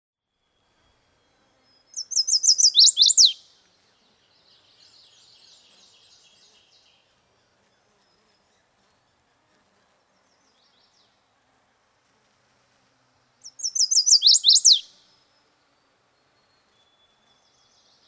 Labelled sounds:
Chestnut-sided Warbler (Setophaga pensylvanica)
- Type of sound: song
- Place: Moosehorn NWR, Baring Unit, Washington Co, Maine, United States
- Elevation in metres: 50
- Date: 2012-05-22 09:13